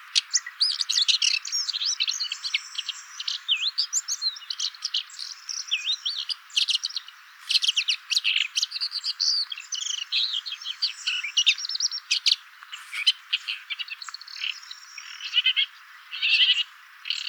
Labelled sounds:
Red-backed Shrike (Lanius collurio)
- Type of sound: song
- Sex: male
- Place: Grosseto, Provincia di Grosseto, Toscana, Italy
- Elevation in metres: 0
- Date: 2015-05-20 07:00